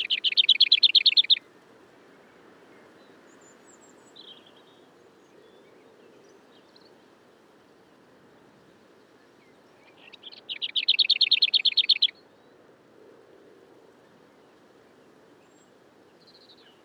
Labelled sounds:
Lesser Whitethroat (Curruca curruca)
- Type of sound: song